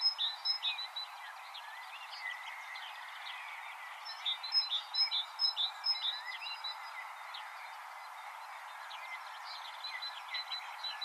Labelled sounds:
Great Tit (Parus major)
- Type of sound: song